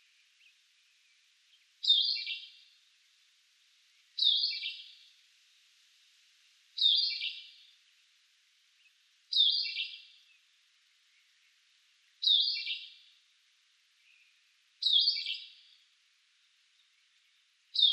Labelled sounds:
Sulphur-bellied Flycatcher (Myiodynastes luteiventris)
- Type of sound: dawn song